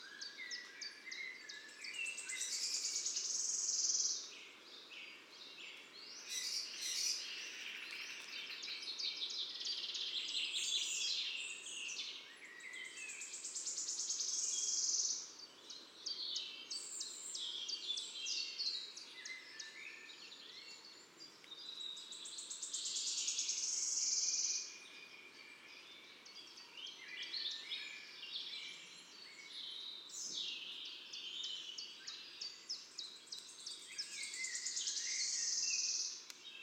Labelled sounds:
Wood Warbler (Phylloscopus sibilatrix)
- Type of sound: song
- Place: Arrondissement de Cherbourg (near Saussemesnil), Manche, Normandy, France
- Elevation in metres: 130
- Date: 2022-05-17 20:00